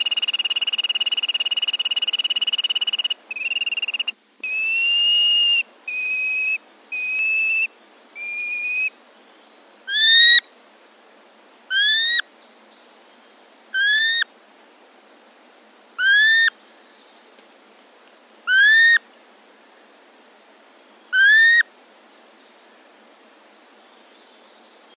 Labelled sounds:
White-faced Nunbird (Hapaloptila castanea)
- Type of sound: begging call
- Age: nestling
- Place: Tandayapa Bird Lodge, Tandayapa Valley, Pichincha, Ecuador
- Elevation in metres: 1900